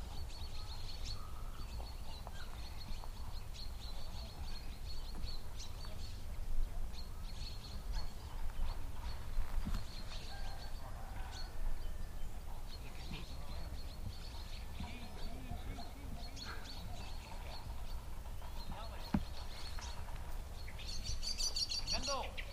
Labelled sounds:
Common Chaffinch (Fringilla coelebs)
- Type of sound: call